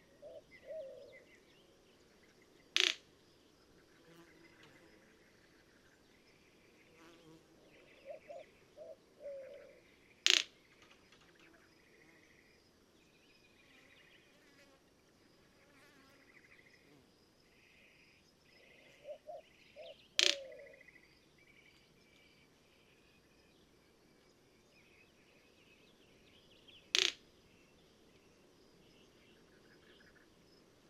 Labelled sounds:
Greater Roadrunner (Geococcyx californianus)
- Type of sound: bill rattle